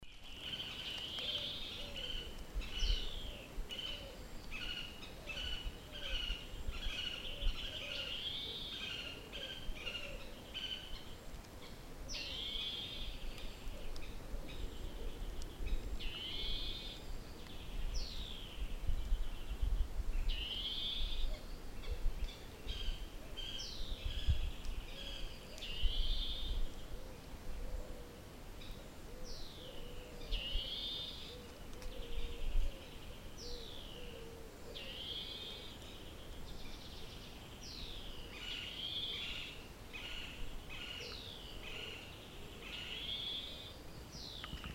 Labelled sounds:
Mangrove Vireo (Vireo pallens)
- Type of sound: song
- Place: Marble Hill Farms, Jose Santos Guardiola, Bay Islands (Roatán), Honduras
- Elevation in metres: 20
- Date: 2014-06-08 05:30
- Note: Two birds duetting with an unusually slow, one-note buzzy song